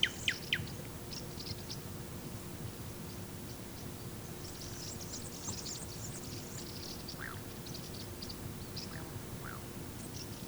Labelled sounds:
Elegant Crescentchest (Melanopareia elegans)
- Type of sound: call